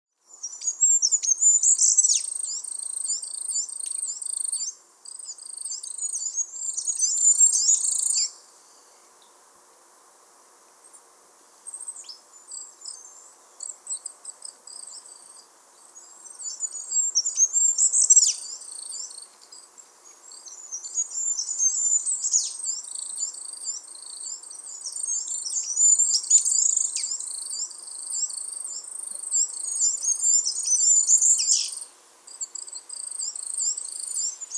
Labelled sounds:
Goldcrest (Regulus regulus)
- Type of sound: song, subsong
- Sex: male
- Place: Brumunddal, Langodden, Furnesfjorden, Norway
- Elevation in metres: 120
- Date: 2014-03-05 14:30